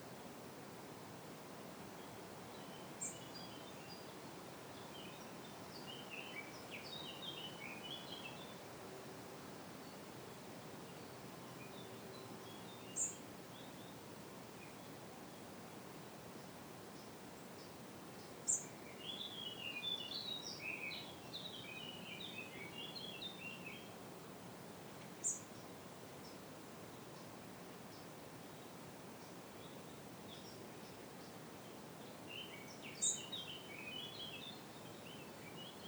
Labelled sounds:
Spotted Flycatcher (Muscicapa striata)